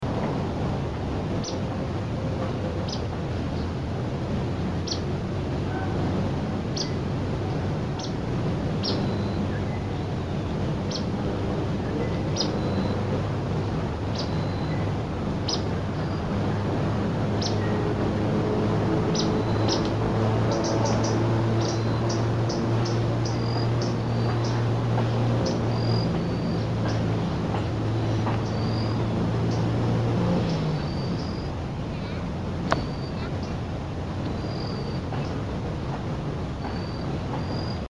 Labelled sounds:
Yellow-bellied Flycatcher (Empidonax flaviventris)
- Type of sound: call
- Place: Parque Bicentenario, El Salvador
- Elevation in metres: 850
- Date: 2014-12-09 15:48